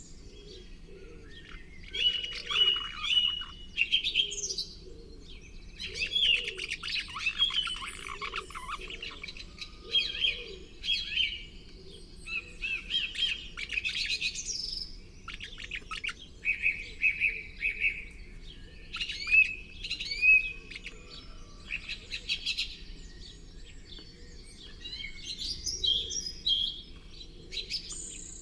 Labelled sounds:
Common House Martin (Delichon urbicum)
- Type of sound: begging call
- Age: juvenile
- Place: Ryedale District (near Helperthorpe), North Yorkshire, England, United Kingdom
- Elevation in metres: 80
- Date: 2007-07-19 04:15
- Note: House martin calls ... not filtered ... parabolic ... recorded around a house martin's nest